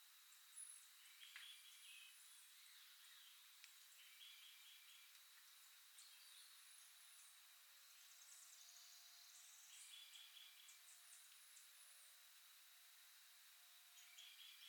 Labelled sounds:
Orange-breasted Fruiteater (Pipreola jucunda)
- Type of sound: call